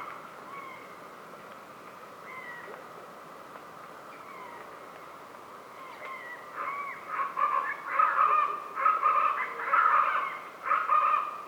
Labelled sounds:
Plain Chachalaca (Ortalis vetula)
- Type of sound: song